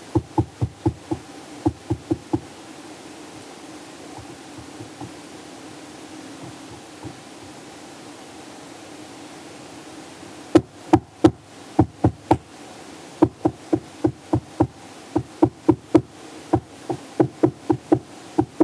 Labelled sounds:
Black Woodpecker (Dryocopus martius)
- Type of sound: drumming